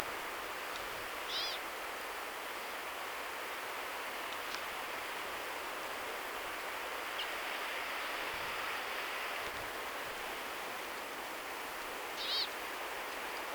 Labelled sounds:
Brambling (Fringilla montifringilla)
- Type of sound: aberrant, nocturnal flight call
- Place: Armorique Natural Regional Park (near Ouessant), Finistère, Bretagne, France
- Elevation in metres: 30
- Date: 2021-11-11 01:00